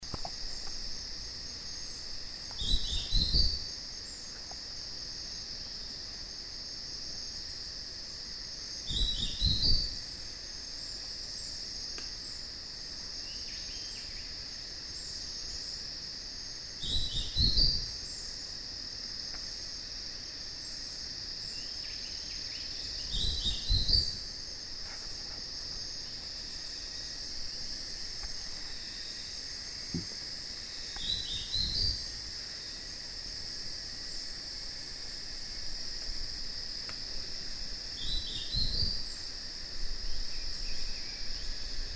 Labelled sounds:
Citrine Canary-flycatcher (Culicicapa helianthea)
- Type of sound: song
- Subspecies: helianthea
- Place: Kokolomboi site 1 above village, Indonesia
- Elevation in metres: 710
- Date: 2011-06-28 07:50